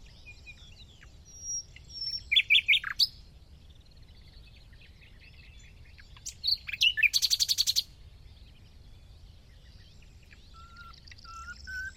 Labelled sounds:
Common Nightingale (Luscinia megarhynchos)
- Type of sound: song